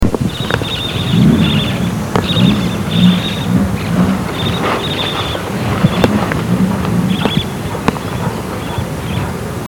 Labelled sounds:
Brown-backed Parrotlet (Touit melanonotus)
- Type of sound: flight call
- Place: vila de Riozinho, Guaratuba municipality, Paraná state, Brazil
- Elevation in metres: 7
- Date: 2006-03-05
- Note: flight calls identified by Carlos O.A. Gussoni